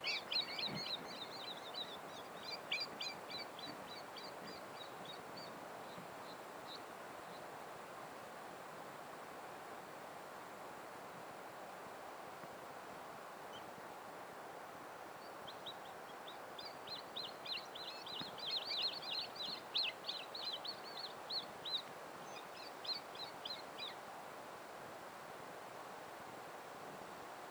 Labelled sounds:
Biscutate Swift (Streptoprocne biscutata)
- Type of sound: flight call
- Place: Ipê, Ipê, Rio Grande do Sul, Brazil
- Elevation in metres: 800
- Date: 2019-05-25 11:35
- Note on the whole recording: Mais de 300 em voo